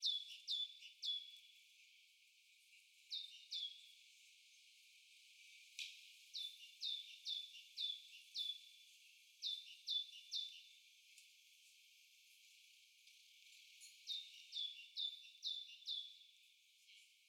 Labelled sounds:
Great Tit (Parus major)
- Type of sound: call
- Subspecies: major
- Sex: male
- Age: adult
- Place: Premià de Mar, Spain
- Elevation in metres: 0
- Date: 2020-01-31 09:30